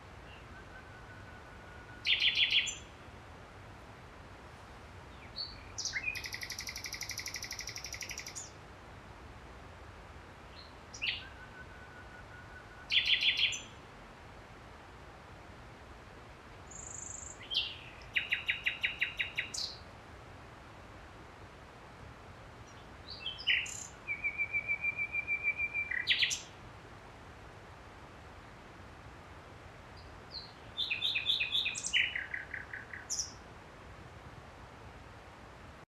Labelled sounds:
Common Nightingale (Luscinia megarhynchos)
- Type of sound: song